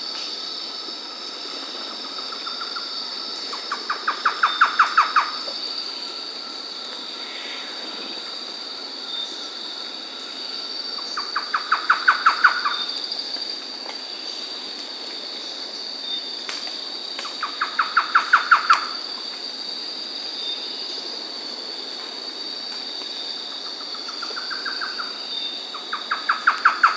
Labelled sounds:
Orange-breasted Trogon (Harpactes oreskios)
- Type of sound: song